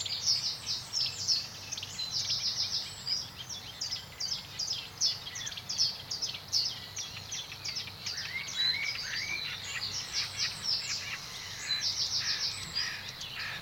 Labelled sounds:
Savi's Warbler (Locustella luscinioides)
- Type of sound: song